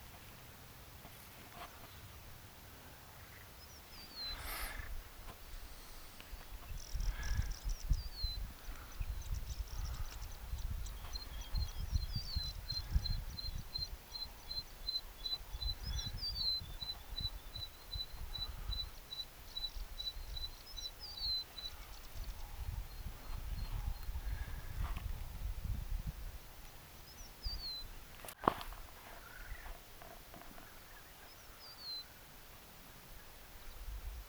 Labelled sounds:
Rufous-naped Lark (Mirafra africana)
- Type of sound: call